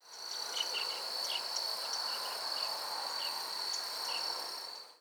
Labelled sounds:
White-throated Kingfisher (Halcyon smyrnensis)
- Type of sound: call
- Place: Yumurtalık Lagünleri Milli Parkı (Halep çamı ormanı), Adana, Turkey
- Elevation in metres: 0
- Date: 2020-12-13 16:10
- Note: High-pass filtered (1000Hz, 12dB). d100 + clippy em272 stereo